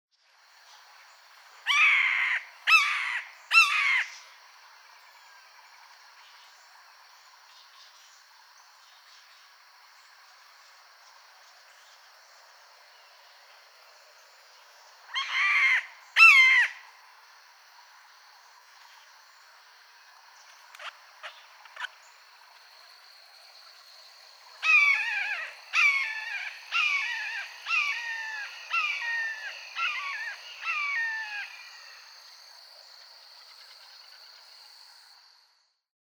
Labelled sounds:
Red-shouldered Hawk (Buteo lineatus)
- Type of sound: call, flight call
- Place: Orlando Wetlands, Christmas, Orange County, Florida, United States
- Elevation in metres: 0
- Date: 2013-10-28 09:09
- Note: perched on tree by marsh at first, it then took off and made those three brief calls and then typical calls as it flew off over the marsh